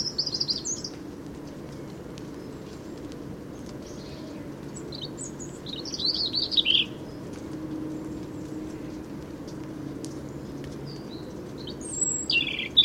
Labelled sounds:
European Robin (Erithacus rubecula)
- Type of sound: song